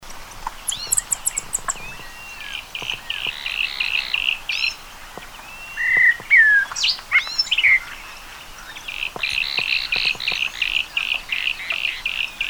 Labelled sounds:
Brown-tailed Apalis (Apalis flavocincta)
- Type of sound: call
- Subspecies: flavocincta
- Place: /Commiphora/ brush at E side of road Dubuluk-Yabelo, Ethiopia
- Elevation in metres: 1550
- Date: 2011-11-12 12:21
- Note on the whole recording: Sound: the somewhat cricket-/froglike calls. Identification slightly tentative. The birds were there, but I did not see them make this sound, at the same time: no other birds in same bush probably. Ssp on the basis of text of HBW, not on field characteristics